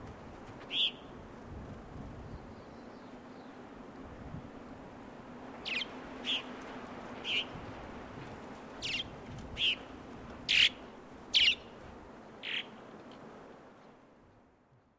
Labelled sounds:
Southern Martin (Progne elegans)
- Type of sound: song
- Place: Peninsula Valdes, Chubut, Argentina
- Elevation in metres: 30
- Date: 2017-11-07 16:30
- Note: A few birds singing in flight next to a lighthouse